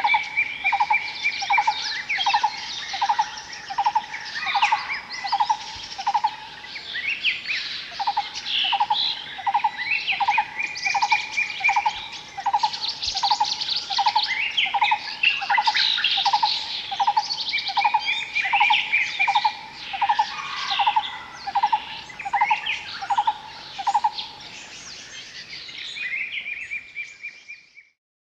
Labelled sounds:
Green-eared Barbet (Psilopogon faiostrictus)
- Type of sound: song